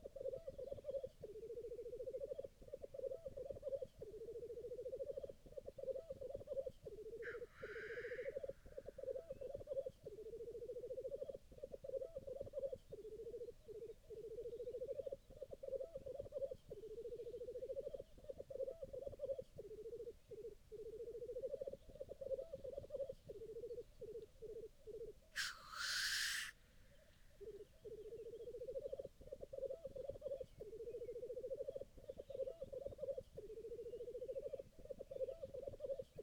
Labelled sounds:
Black Grouse (Lyrurus tetrix)